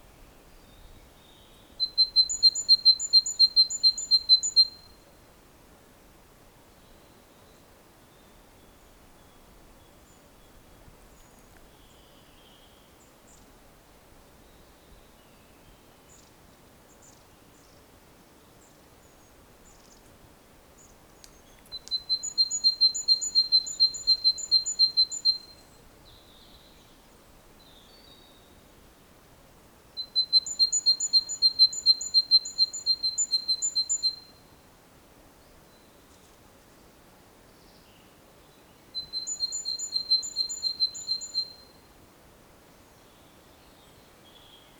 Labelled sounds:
Great Tit (Parus major)
- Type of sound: song